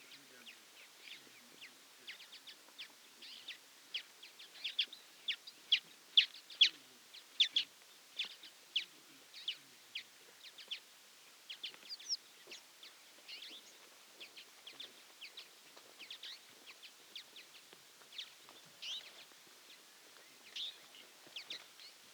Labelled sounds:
Twite (Linaria flavirostris)
- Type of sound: flight call, nocturnal flight call, at dawn
- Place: Chandmani, Khovd, Mongolia
- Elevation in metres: 3200
- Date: 2022-08-26 06:00